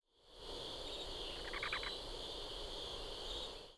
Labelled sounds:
Black-billed Cuckoo (Coccyzus erythropthalmus)
- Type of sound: nocturnal flight call
- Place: Elkins Park, PA, United States
- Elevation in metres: 60
- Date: 2022-09-16 02:22